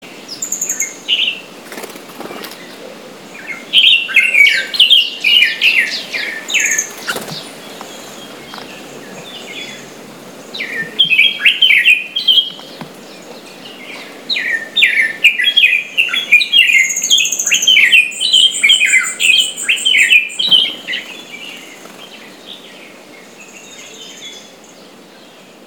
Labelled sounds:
Red-whiskered Bulbul (Pycnonotus jocosus)
- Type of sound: song
- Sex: male
- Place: Curepipe, Plaines Wilhems, Mauritius
- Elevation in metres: 600
- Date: 2014-12-09 09:00